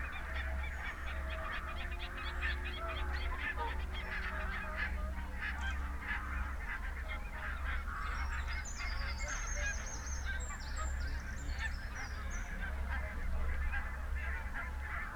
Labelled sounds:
Rook (Corvus frugilegus)